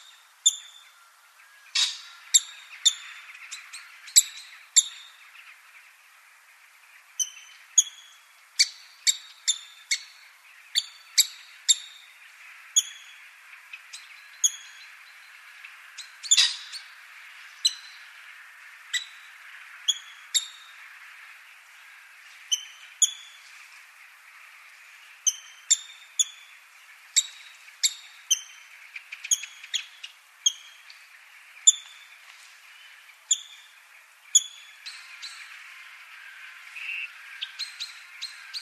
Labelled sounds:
Water Rail (Rallus aquaticus)
- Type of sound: call